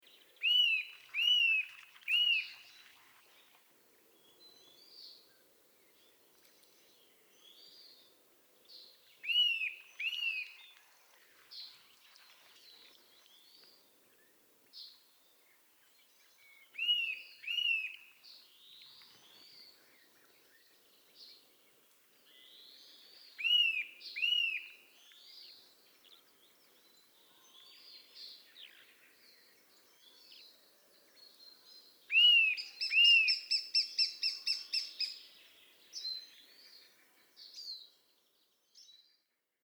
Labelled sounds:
Eurasian Nuthatch (Sitta europaea)
- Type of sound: song
- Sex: male
- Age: adult
- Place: Stange, Hedmark, Norway
- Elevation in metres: 150
- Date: 2022-04-02 10:57